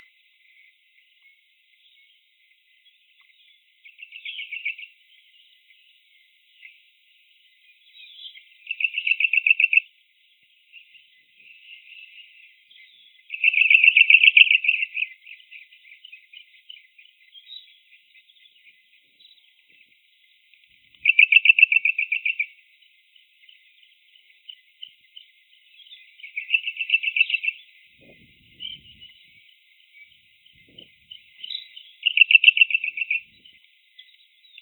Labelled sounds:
Bar-throated Apalis (Apalis thoracica)
- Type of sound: call
- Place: Ventersdorp, Southern DC, North West, South Africa
- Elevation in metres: 1500
- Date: 2018-11-29 05:30